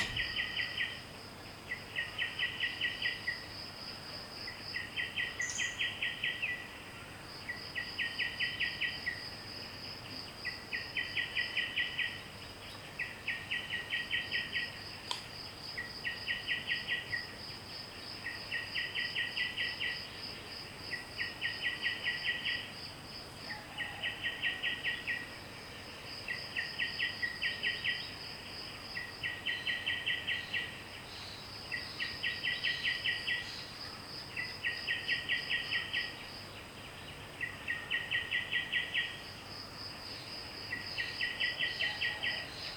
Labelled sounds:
Pin-striped Tit-Babbler (Mixornis gularis)
- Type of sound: song